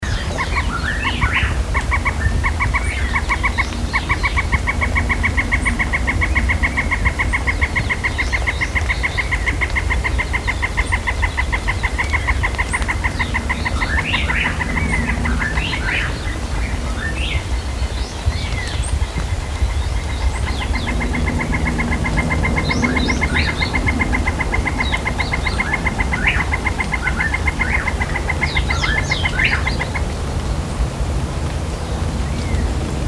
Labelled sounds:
Blackish Tapaculo (Scytalopus latrans)
- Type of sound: song
- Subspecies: subcinereus
- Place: Loja: Ramos Orcu road, Ecuador
- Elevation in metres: 3020
- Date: 2021-09-17 06:25